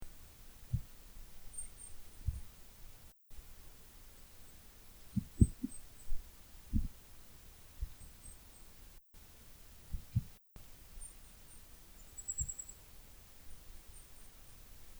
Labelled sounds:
Short-tailed Grasswren (Amytornis merrotsyi)
- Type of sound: call
- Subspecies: merrotsyi
- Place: Willow Springs, South Australia, Australia
- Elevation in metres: 700
- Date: 2017-05-14 08:30
- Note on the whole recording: Contact calls of a small party; soft 'seep' calls and some short songs